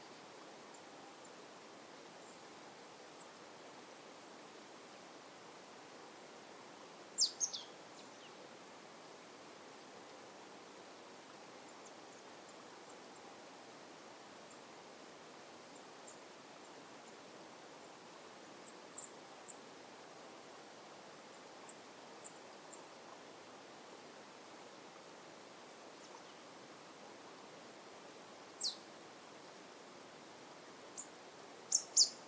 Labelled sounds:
Marsh Tit (Poecile palustris)